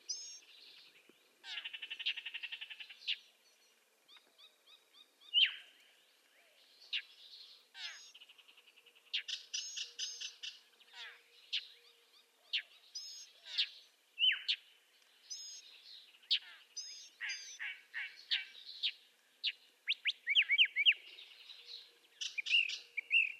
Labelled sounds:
Northern Mockingbird (Mimus polyglottos)
- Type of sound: song